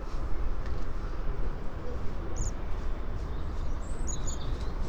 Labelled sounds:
Bohemian Waxwing (Bombycilla garrulus)
- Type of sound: call
- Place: Dublin, South Dublin, County Dublin, Ireland
- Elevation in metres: 90
- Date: 2023-12-13 14:00